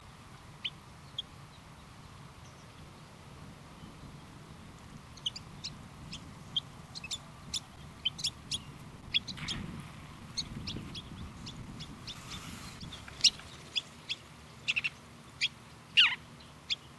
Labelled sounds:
Sanderling (Calidris alba)
- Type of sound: call
- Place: La Faute-sur-Mer, Vendée, Pays de la Loire, France
- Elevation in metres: 0
- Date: 2020-09-16 12:00